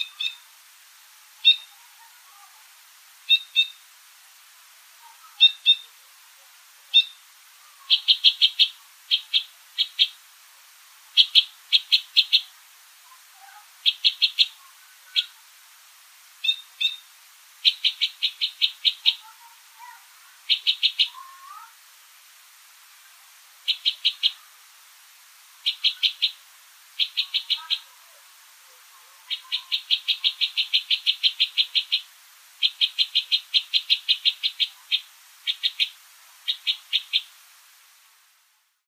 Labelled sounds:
Two-barred Crossbill (Loxia leucoptera)